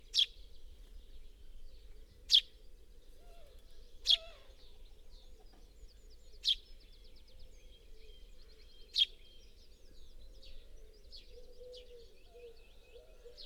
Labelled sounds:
Eurasian Tree Sparrow (Passer montanus)
- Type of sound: call
- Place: Ryedale District (near Helperthorpe), North Yorkshire, England, United Kingdom
- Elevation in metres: 80
- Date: 2015-06-12 04:31